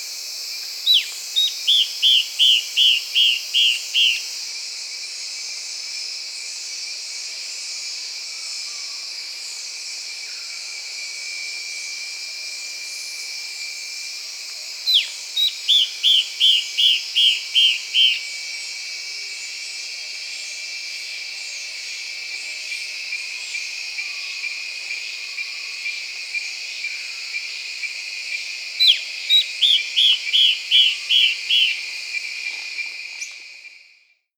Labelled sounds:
Yellow-browed Antbird (Hypocnemis hypoxantha)
- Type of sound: song
- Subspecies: hypoxantha
- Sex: male
- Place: Reserva Natural Palmarí, Rio Javarí, AM, Brazil
- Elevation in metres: 80
- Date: 2018-08-25 09:00